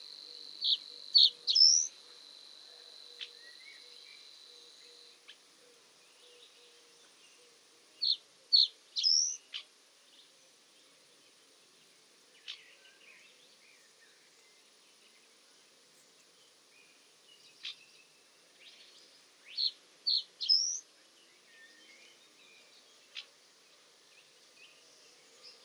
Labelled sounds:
Common Reed Bunting (Emberiza schoeniclus)
- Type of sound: simple song, song
- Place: Forêt Domaniale de Rambouillet (near Gambaiseuil), Yvelines, Île-de-France, France
- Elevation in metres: 170
- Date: 2020-06-26 21:30